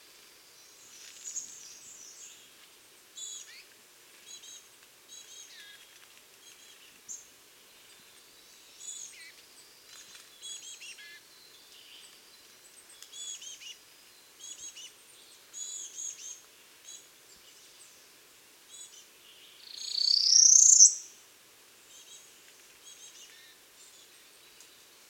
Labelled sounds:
Northern Parula (Setophaga americana)
- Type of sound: song